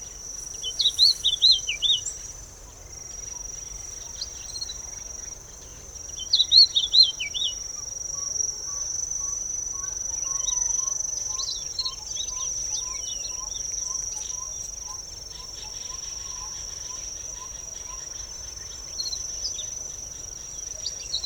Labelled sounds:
Northern Crombec (Sylvietta brachyura)